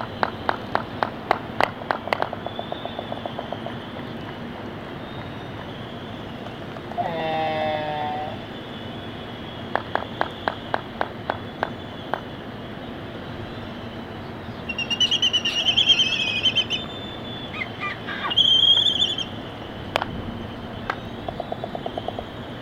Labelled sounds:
Laysan Albatross (Phoebastria immutabilis)